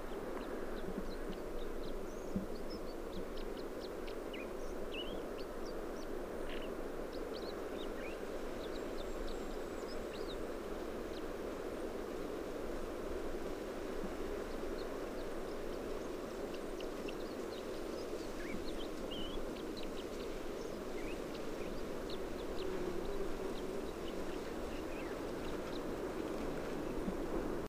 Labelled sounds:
Red Crossbill (Loxia curvirostra)
- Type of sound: song